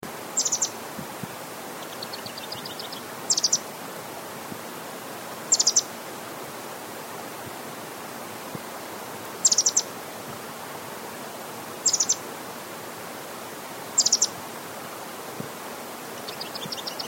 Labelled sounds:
White-bellied Tyrannulet (Serpophaga munda)
- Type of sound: call
- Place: Río Caine near La Viña, Potosí, Bolivia
- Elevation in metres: 2100
- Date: 1998-06-06 6:38